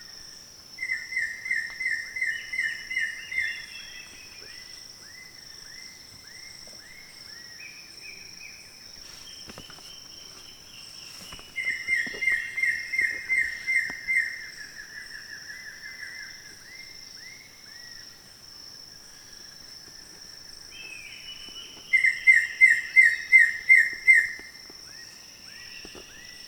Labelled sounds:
Goeldi's Antbird (Percnostola goeldii)
- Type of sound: song